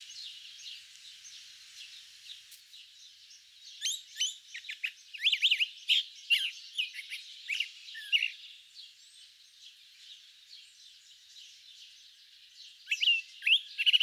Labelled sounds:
Curve-billed Thrasher (Toxostoma curvirostre)
- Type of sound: song
- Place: Oaxaca de Juárez, Oaxaca, Oaxaca, Mexico
- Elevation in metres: 1500
- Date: 2023-04-26 08:00